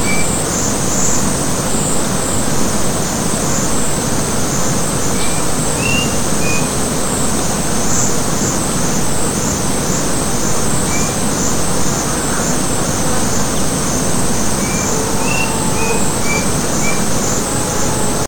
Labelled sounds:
Sumba Flycatcher (Ficedula harterti)
- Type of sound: song